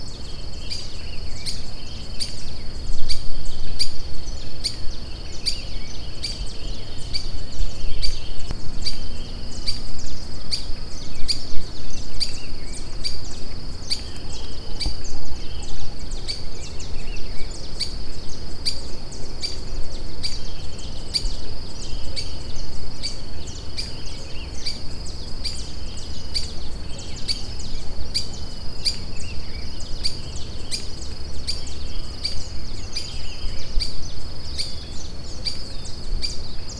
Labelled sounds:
Streaked Flycatcher (Myiodynastes maculatus)
- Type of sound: call
- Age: adult
- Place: Setor Samambaia, mata seca, perto da UFG-Agronomia, Goiânia-Goiás, Brazil
- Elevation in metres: 750
- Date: 2021-01-21 5:52